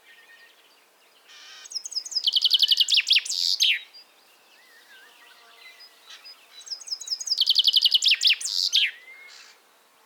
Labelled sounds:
Common Chaffinch (Fringilla coelebs)
- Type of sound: song